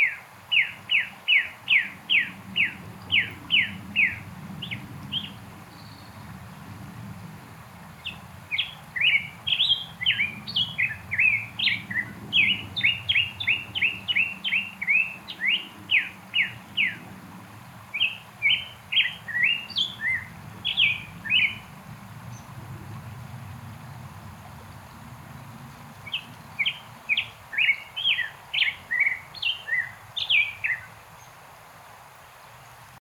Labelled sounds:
Black-headed Grosbeak (Pheucticus melanocephalus)